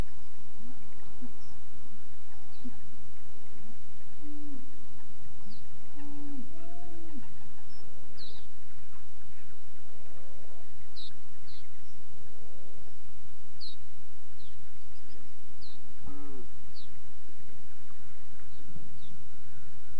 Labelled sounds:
Common Reed Bunting (Emberiza schoeniclus)
- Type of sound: flight call
- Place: Ballyvoge, Cork, County Cork, Ireland
- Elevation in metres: 50
- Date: 2021-11-03 08:00